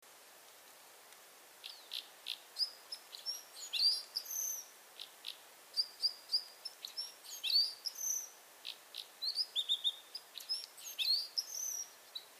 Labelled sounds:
Red Crossbill (Loxia curvirostra)
- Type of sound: song
- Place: Skyttorp-Knypplan, Sweden
- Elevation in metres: 200
- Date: 2010-03-14 14:00
- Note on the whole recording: Identification sure, bird well seen